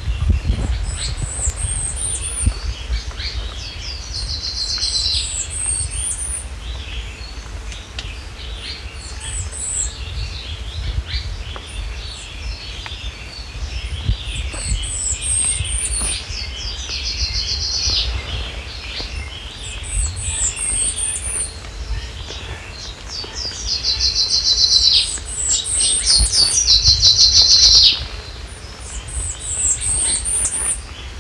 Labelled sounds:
Tanager Finch (Oreothraupis arremonops)
- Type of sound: song